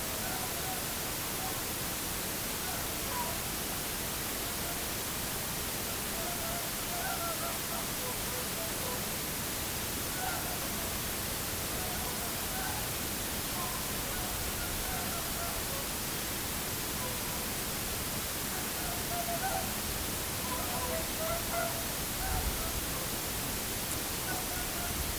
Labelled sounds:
Whooper Swan (Cygnus cygnus)
- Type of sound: nocturnal flight call
- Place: Galashiels, Scottish Borders, Scotland, United Kingdom
- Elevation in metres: 130
- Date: 2021-03-23 02:25